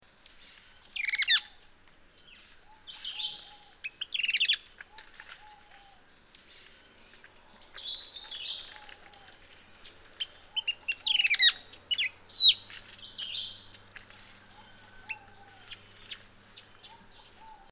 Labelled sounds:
One-colored Becard (Pachyramphus homochrous)
- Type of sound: call
- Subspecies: homochrous
- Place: Milpe, Pichincha, Ecuador
- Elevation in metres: 1200
- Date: 2012-08-25 07:40
- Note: calls from an adult male bird in response to playback. The bird was one of three (the other two were female-plumaged individuals) in a large mixed flock near the edge of dense second-growth foothill forest